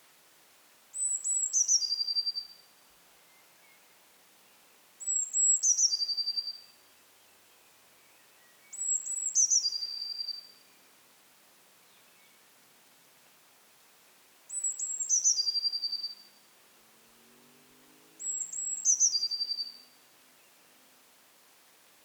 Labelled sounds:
Eurasian Blue Tit (Cyanistes caeruleus)
- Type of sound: song